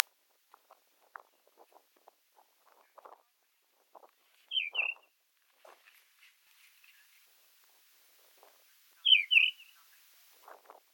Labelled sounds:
Blackstart (Oenanthe melanura)
- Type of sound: call
- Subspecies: melanura
- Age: adult
- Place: Mujib Bridge (near Al Judayyidah), Areedh Sub-District, Madaba Governorate, Jordan
- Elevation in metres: -400
- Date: 2022-04-20 07:00
- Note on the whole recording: Calls from single individual on the ground in mountains overlooking Dead Sea